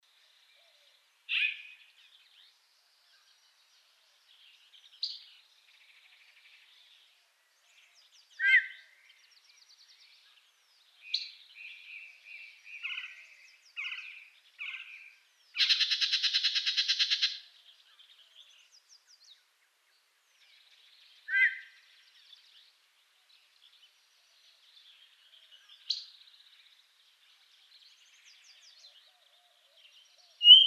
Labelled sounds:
Yellow-breasted Chat (Icteria virens)
- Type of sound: song
- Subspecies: auricollis
- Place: San Bernardino National Wildlife Refuge, Cochise County, Arizona, United States
- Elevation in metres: 1100
- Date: 2015-05-10 07:04
- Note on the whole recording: Individual No 1 recorded on this date